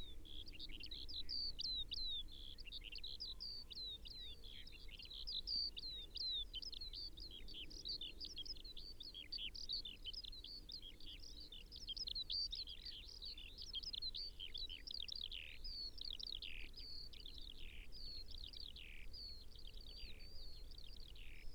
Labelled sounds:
Eurasian Skylark (Alauda arvensis)
- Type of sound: song